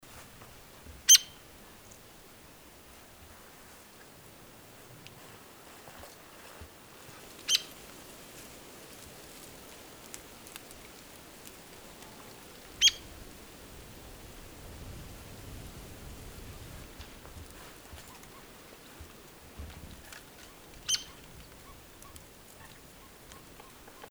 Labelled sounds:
Arizona Woodpecker (Leuconotopicus arizonae)
- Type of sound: call
- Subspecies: arizonae
- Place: Patagonia Lake State Park, Santa Cruz County, Arizona, United States
- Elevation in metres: 1200
- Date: 2018-01-03 08:49